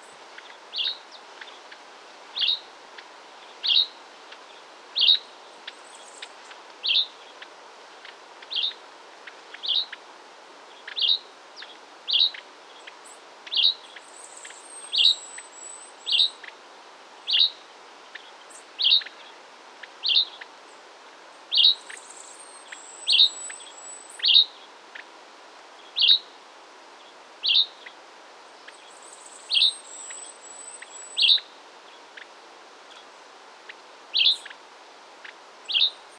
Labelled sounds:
Sierran Elaenia (Elaenia pallatangae)
- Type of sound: dawn song, song
- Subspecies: intensa
- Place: Wayqecha Research Station, Manu Road, Peru
- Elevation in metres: 2900
- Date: 2018-05-21 05:47